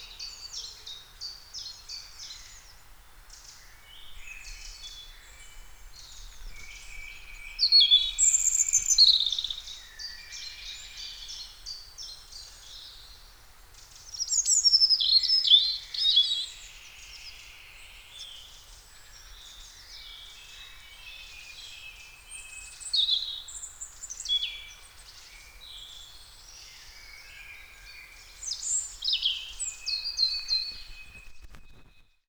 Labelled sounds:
European Robin (Erithacus rubecula)
- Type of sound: song